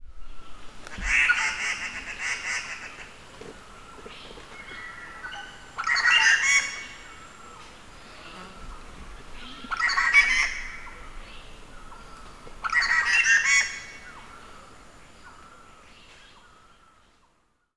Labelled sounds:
Grey Treepie (Dendrocitta formosae)
- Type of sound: song
- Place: Thi Nuey Station, Thung Yai Naresuan Wildlife Sanctuary, Thailand
- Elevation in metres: 900
- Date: 2017-01-07 16:25